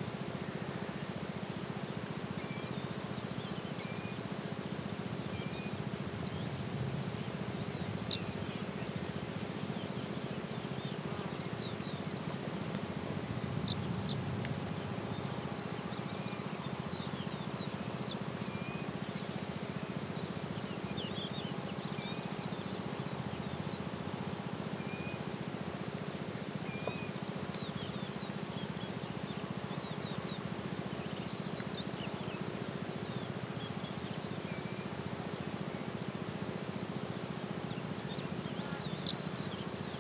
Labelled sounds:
Western Yellow Wagtail (Motacilla flava)